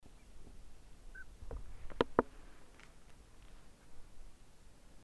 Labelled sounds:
Yellow-billed Pintail (Anas georgica)
- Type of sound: call
- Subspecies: spinicauda
- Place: A 4 km al SW de Abra Pampa, Jujuy, Argentina
- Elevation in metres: 3500
- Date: 2012-02-13 09:01